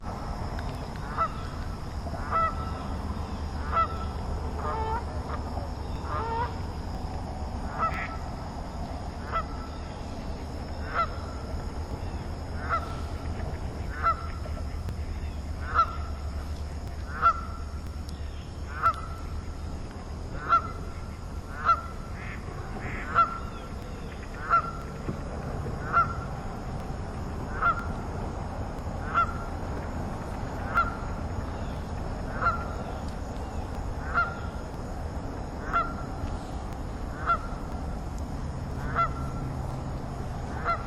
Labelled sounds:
Canada Goose (Branta canadensis)
- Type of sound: call
- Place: Croton River, Croton, New York, United States
- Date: 2010-08-24 15:45